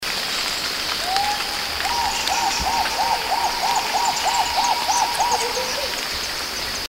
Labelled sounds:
Bannerman's Turaco (Tauraco bannermani)
- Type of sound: song
- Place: Kilum Ijim Protected Area, Lake Oku, Cameroon
- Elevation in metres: 2300
- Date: 2012-04-04
- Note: A bit of light rain was starting